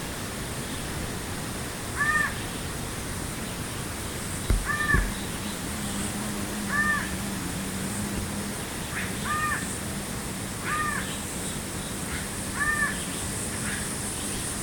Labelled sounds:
Variable Antshrike (Thamnophilus caerulescens)
- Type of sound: call